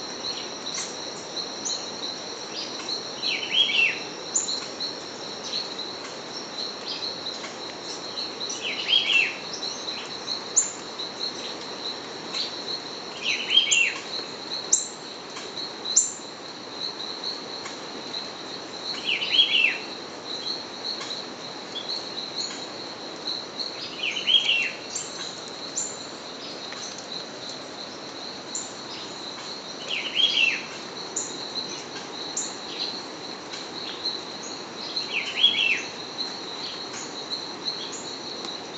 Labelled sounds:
Rufous-browed Peppershrike (Cyclarhis gujanensis)
- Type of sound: song